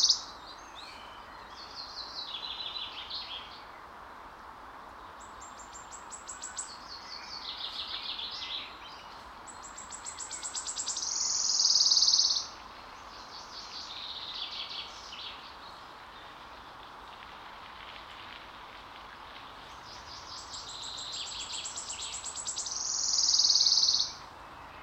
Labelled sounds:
Wood Warbler (Phylloscopus sibilatrix)
- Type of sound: song